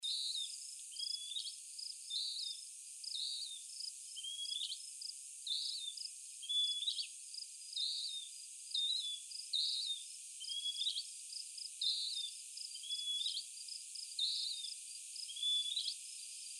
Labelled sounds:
Western Wood Pewee (Contopus sordidulus)
- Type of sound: song
- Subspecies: veliei
- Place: Portal, Arizona, United States
- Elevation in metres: 1400
- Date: 2012-06-11 18:35
- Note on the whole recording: evening song, excited after an interaction with another Western Wood Pewee; heavily filtered high pass (don't remember why, perhaps a noisy creek)